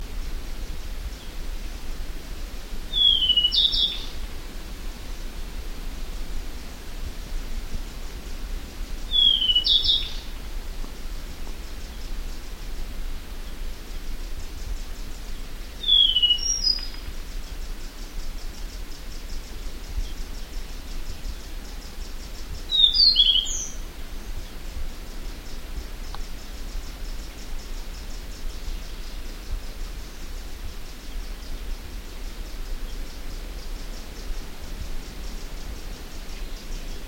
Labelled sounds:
Chinese Shortwing (Brachypteryx sinensis)
- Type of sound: song
- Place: Hunan province, Ba Da Gong Shan, China
- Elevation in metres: 1800
- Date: 2010-06-04